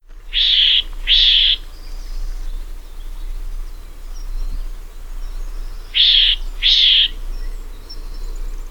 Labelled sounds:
Corsican Nuthatch (Sitta whiteheadi)
- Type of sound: call
- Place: Corte, Corsica, France
- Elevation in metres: 550
- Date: 2011-03-31 07:00